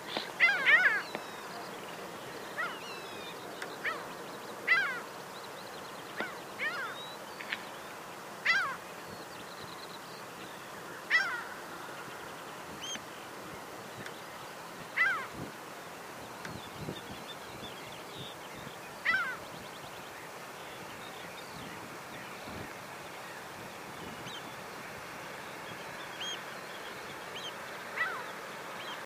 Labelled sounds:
Mediterranean Gull (Ichthyaetus melanocephalus)
- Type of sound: Call